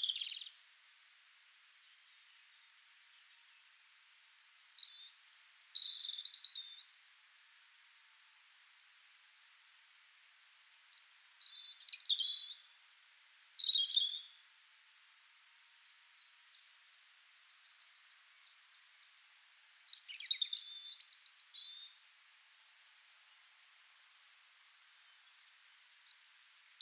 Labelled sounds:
European Robin (Erithacus rubecula)
- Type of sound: song